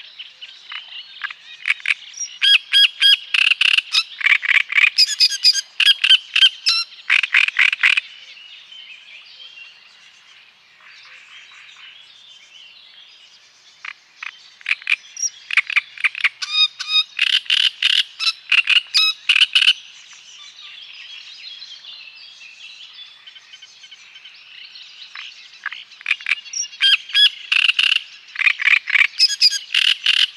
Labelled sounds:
Great Reed Warbler (Acrocephalus arundinaceus)
- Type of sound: song